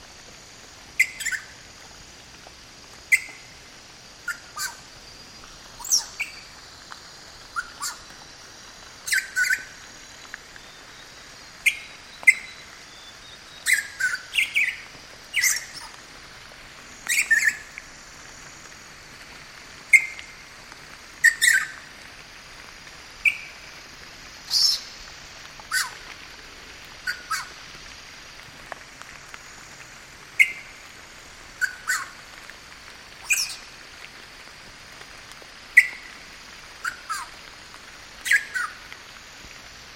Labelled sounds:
Ornate Melidectes (Melidectes torquatus)
- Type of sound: call
- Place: Syoubri, Arfak Mountains, Indonesia
- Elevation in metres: 1600
- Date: 2017-09-15 10:00